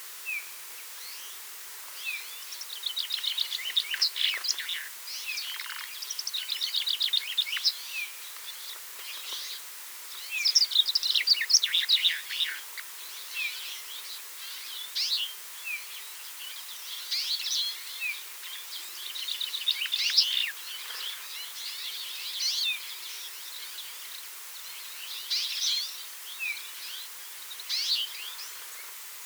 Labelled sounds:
Common Chaffinch (Fringilla coelebs)